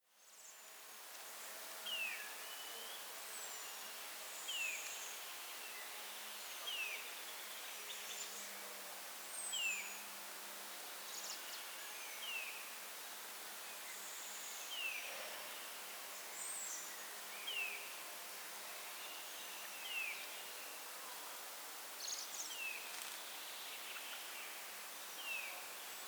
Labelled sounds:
Azores Bullfinch (Pyrrhula murina)
- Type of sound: call
- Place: Azores, Portugal
- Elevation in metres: 550
- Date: 2015-07-04 14:30
- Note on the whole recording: High-pass filter (1000Hz, 12dB)